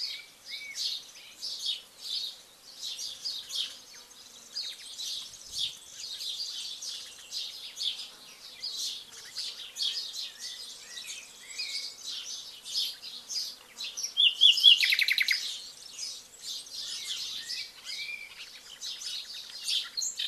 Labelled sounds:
House Sparrow (Passer domesticus)